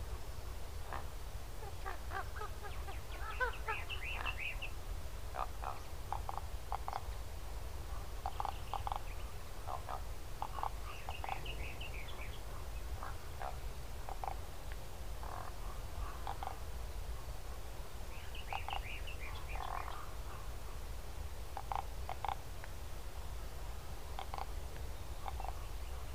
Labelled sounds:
Northern Raven (Corvus corax)
- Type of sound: song